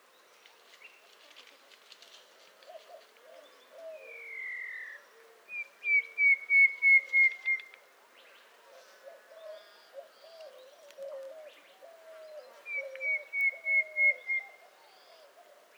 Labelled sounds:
Montezuma Quail (Cyrtonyx montezumae)